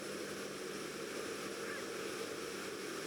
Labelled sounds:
Black-crowned Night Heron (Nycticorax nycticorax)
- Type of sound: nocturnal flight call
- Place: Montpellier, Hérault, Languedoc-Roussillon, France
- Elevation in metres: 50
- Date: 2020-03-26 22:13
- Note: short flight call